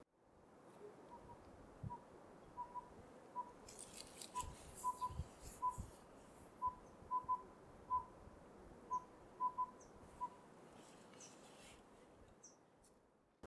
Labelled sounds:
Collared Owlet (Taenioptynx brodiei)
- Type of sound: song
- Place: Sankri (Supin Range), Govind National Park, India
- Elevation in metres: 1970
- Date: 2024-03-09 16:59
- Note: Recording was subjected to light noise reduction to reduce low-frequency hum. Bird was 10-15m down the hillside in Oak-Rhododendron-mixed, lower temperate forest. Clear and cold (8 degrees C) evening